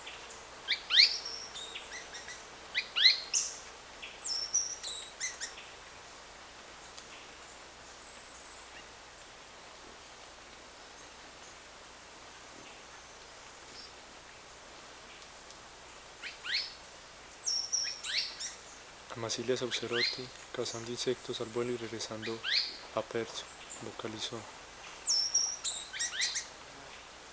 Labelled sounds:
Steely-vented Hummingbird (Saucerottia saucerottei)
- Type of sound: song
- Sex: male
- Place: Parque Regional Barbas-Bremen, Filandia, Quindio. Sector Bremen-La Popa, Colombia
- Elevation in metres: 1850
- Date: 2007-12-02 09:50
- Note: Ref: OHM11B 2320. Un macho cazando insectos al vuelo y regresando o a percha. Rastrojo Alto, borde de bosque. Bosque montano bajo. 10m del Mic. Vocalización natural